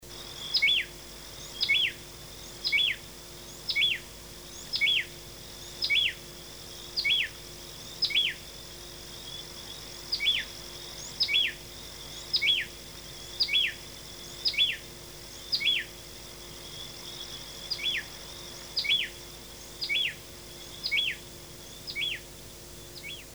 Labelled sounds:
Grey-breasted Wood Wren (Henicorhina leucophrys)
- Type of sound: song
- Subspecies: leucophrys
- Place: Peru San Martin: Abra Patricia, Peru
- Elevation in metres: 1800
- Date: 1983-09-07